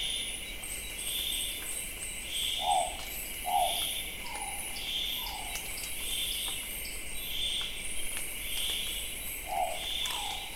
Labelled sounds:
Papuan Boobook (Ninox theomacha)
- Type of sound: song